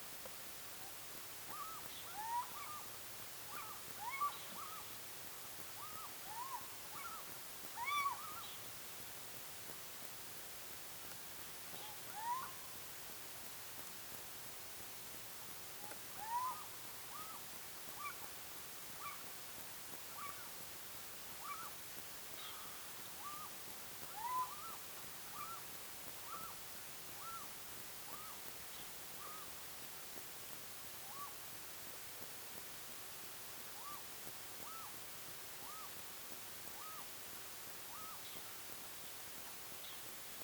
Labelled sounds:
Little Owl (Athene noctua)